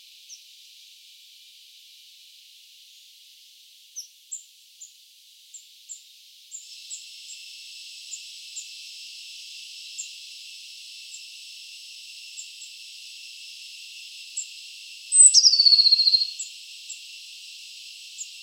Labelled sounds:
Eurasian Blue Tit (Cyanistes caeruleus)
- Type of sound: song